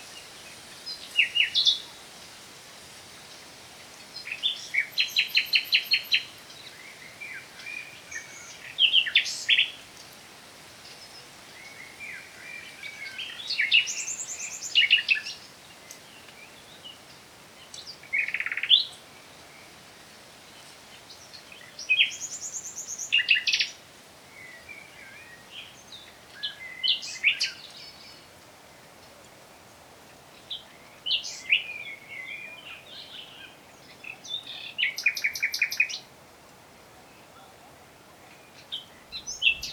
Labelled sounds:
Common Nightingale (Luscinia megarhynchos)
- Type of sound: song